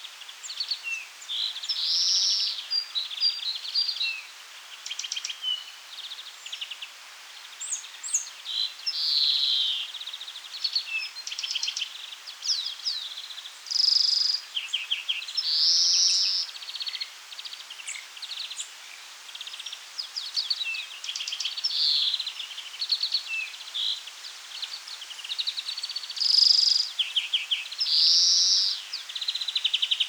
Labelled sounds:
European Greenfinch (Chloris chloris)